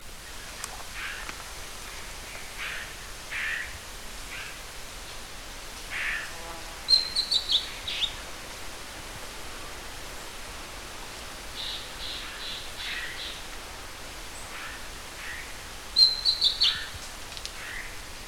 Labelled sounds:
Bertoni's Antbird (Drymophila rubricollis)
- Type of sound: ID certainty 100%. (Archiv. tape 332 side A track 26 seq. A)